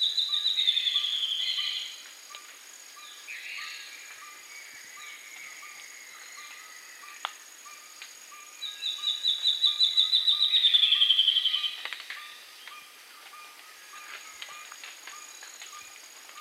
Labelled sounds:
Rufous-faced Antbird (Myrmelastes rufifacies)
- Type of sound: song